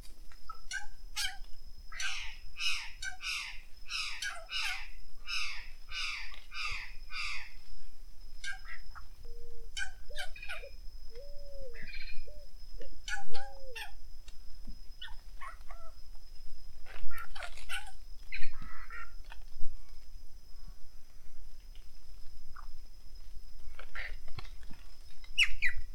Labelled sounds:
Curl-crested Jay (Cyanocorax cristatellus)